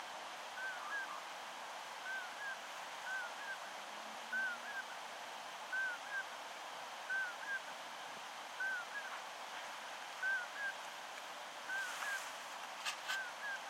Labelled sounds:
Common Poorwill (Phalaenoptilus nuttallii)
- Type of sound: call
- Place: Two-trees Canyon Trail, Riverside, Riverside County, California, United States
- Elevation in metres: 500
- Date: 2015-04-02 19:30